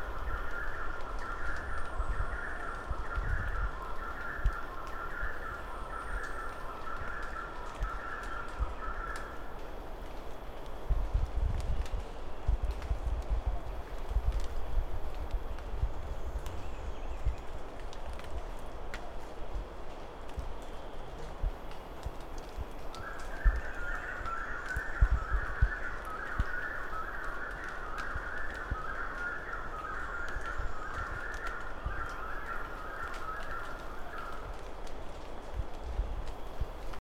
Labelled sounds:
Chestnut Wood Quail (Odontophorus hyperythrus)
- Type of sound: song